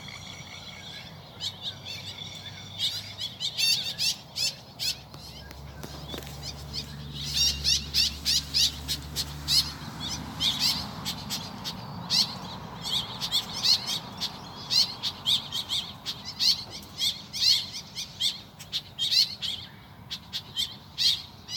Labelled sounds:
White-breasted Woodswallow (Artamus leucorynchus)